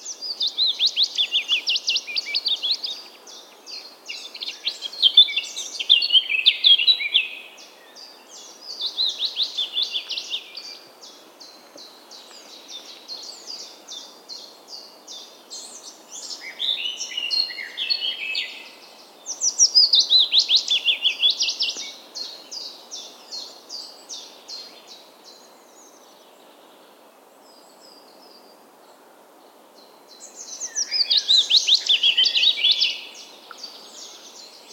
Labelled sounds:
Willow Warbler (Phylloscopus trochilus)
- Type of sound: song